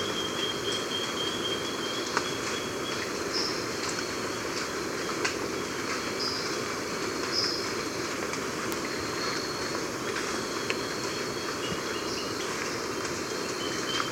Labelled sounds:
Rufescent Screech Owl (Megascops ingens)
- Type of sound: song